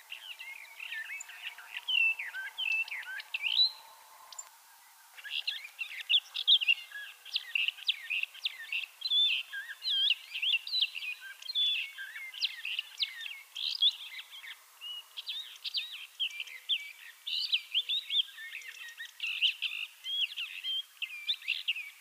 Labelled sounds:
Grey Thrasher (Toxostoma cinereum)
- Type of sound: song